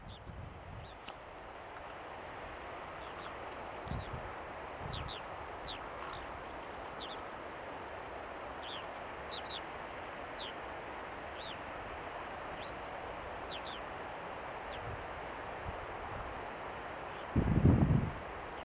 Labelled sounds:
Eurasian Skylark (Alauda arvensis)
- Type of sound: flight call
- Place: Newport, Lincoln County, Oregon, United States
- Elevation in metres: 10
- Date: 2017-11-17 13:30
- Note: Recording not modified; it was taken with a canon powershot sx20. After being photographed on the ground the day before, this skylark was flushed twice this morning in the same area (8am) and again several times at about 1pm. This recording was taken on the second time that it was flushed during that 1pm episode. It circled around for about two minutes (that's a rough guess), and the distance from me to the bird varied significantly during this recording (it came closer, got further, came closer, etc.). Habitat was sand dunes with extensive non-native beach grass